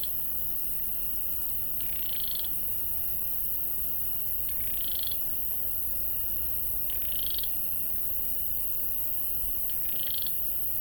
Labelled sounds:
Baillon's Crake (Zapornia pusilla)
- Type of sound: song